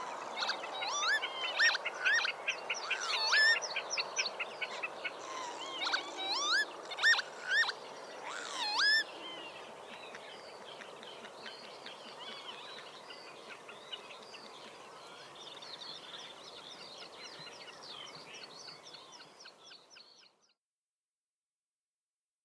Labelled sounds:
Northern Lapwing (Vanellus vanellus)